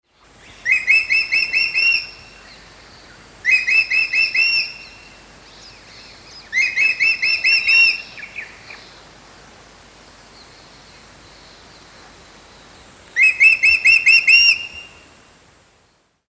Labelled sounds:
Changeable Hawk-Eagle (Nisaetus cirrhatus)
- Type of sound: call
- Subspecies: cirrhatus
- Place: Nagarhole National Park, Karnataka, India
- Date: 2002-11-22